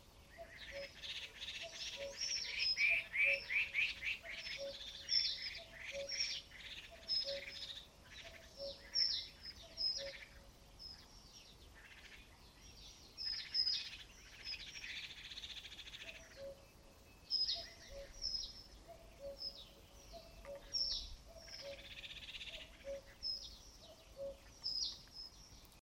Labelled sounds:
Grey-sided Laughingthrush (Pterorhinus caerulatus)